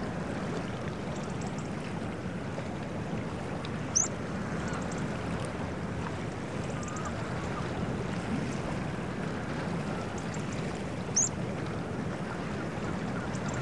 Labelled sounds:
European Rock Pipit (Anthus petrosus)
- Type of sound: flight call